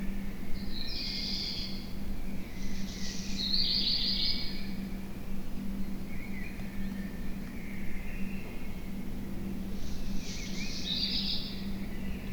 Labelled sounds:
Black Redstart (Phoenicurus ochruros)
- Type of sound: song
- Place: Spreewaldplatz (Berlin) (near Berlin), Berlin, Germany
- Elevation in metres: 40
- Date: 2017-05-09 04:30